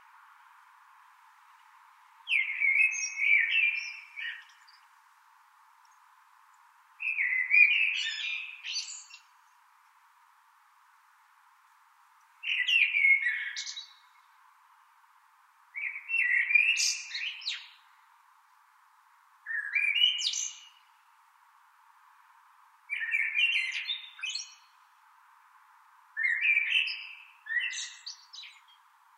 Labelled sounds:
Common Blackbird (Turdus merula)
- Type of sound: song